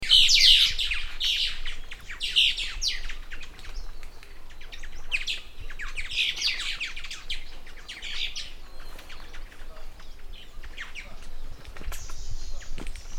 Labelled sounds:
White-browed Laughingthrush (Pterorhinus sannio)
- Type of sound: call
- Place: Yang County, Shaanxi, China
- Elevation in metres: 1000
- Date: 2012-05-25 10:30